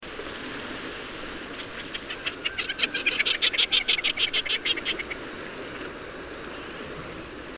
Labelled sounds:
Inca Tern (Larosterna inca)
- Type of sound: call
- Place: Pucusana, Lima, Peru
- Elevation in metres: 0
- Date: 2011-03-17 14:00
- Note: calls from a pair of birds as one flew to land by the other